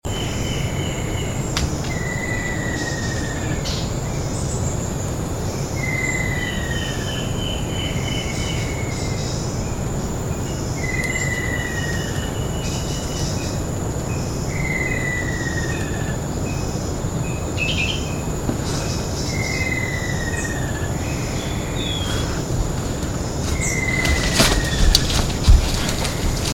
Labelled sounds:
Spot-crowned Antvireo (Dysithamnus puncticeps)
- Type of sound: call
- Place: 23 km W Lita, Esmeraldas, Ecuador
- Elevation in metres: 600
- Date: 2008-06-02 9:30